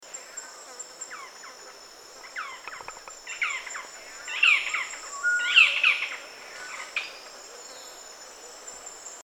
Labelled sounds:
Ultramarine Kingfisher (Todiramphus leucopygius)
- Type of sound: call
- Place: Mt Austen, Guadalcanal, Solomon Islands
- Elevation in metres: 300
- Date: 2015-09-20 08:05